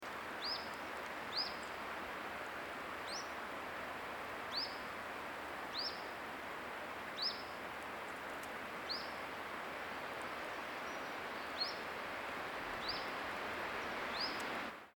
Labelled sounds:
Common Chiffchaff (Phylloscopus collybita)
- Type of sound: call, swee-oo call
- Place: Mecklenburg-Vorpommern (near Greifswald), Mecklenburg-Vorpommern, Germany
- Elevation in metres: 0
- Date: 2017-04-05 17:00